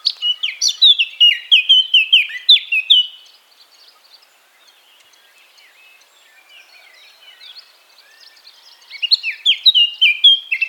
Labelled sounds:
Eurasian Blackcap (Sylvia atricapilla)
- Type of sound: song